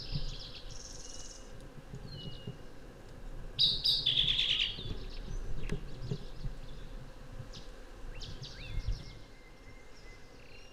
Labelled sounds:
Spotted Towhee (Pipilo maculatus)
- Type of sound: call, song
- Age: adult
- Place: Kershaw-Ryan State Park, Lincoln County, Nevada, United States
- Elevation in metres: 1600
- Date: 2021-05-12 07:00
- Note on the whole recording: Recording is normalized. Spring area in a canyon with cottonwood, honey locust, and Gambel's Oak. Bird singing from shrubs and oaks at 1-3 meters